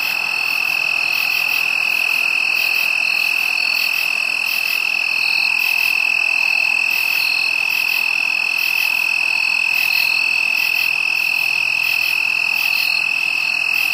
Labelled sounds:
Broad-winged Tree Cricket (Oecanthus latipennis)
- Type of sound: calling song